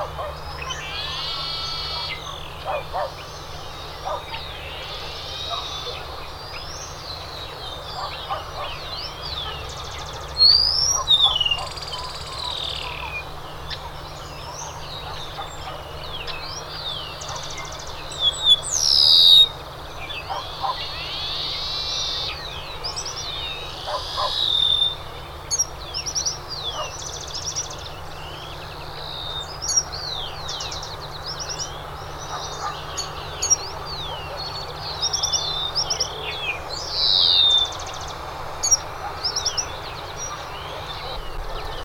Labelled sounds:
Yellow-hooded Blackbird (Chrysomus icterocephalus)
- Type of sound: song